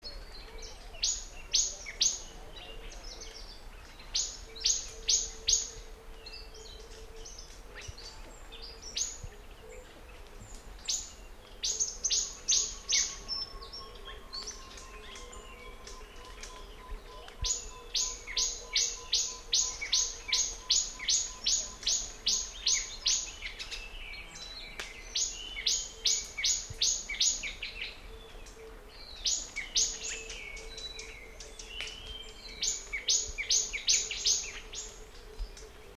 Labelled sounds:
Chirinda Apalis (Apalis chirindensis)
- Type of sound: song
- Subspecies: vumbae
- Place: Seldomseen, Vumba, Zimbabwe
- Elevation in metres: 1600
- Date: 2013-04-01 15:40